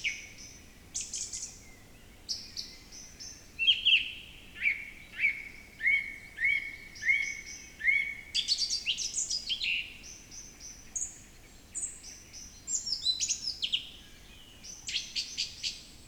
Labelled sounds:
Song Thrush (Turdus philomelos)
- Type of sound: song